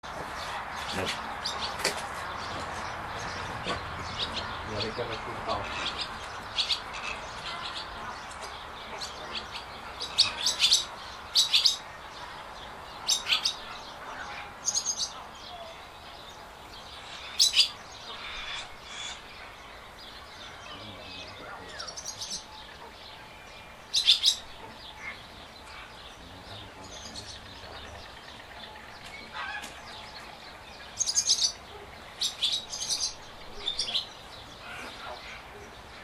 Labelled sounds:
Barn Swallow (Hirundo rustica)
- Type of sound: call
- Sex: female, male
- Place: cañada de los pájaros, puebla del río, sevilla, andalucía, Spain
- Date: 2014-05-17
- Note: A pair nesting in a bird observatory. Una pareja ha nidificado en una viga del techo de un observatorio de aves, y tiene pollos casi emplumados. El lugar es una reserva de aves donde se cuidan y rehabilitan animales huérfanos o heridos y se crían especies protegidas. Hay aves cautivas, semisalvajes y totalmente libres pero que se han acostumbrado a la presencia humana. Yo sólo tomo grabaciones de las aves realmente salvajes